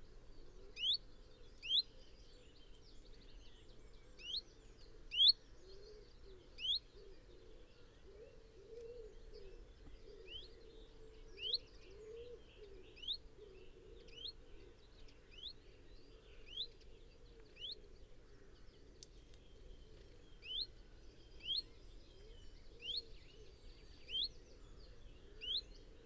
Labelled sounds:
Common Chiffchaff (Phylloscopus collybita)
- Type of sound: call